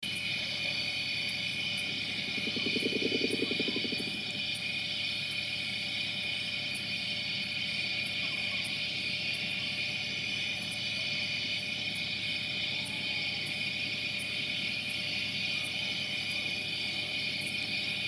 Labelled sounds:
Band-bellied Owl (Pulsatrix melanota)
- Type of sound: song
- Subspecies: melanota
- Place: Plataforma, San Martin, Peru
- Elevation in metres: 1600
- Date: 2016-11-17 20:30